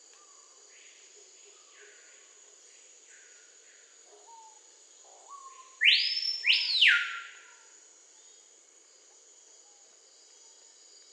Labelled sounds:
Screaming Piha (Lipaugus vociferans)
- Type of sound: song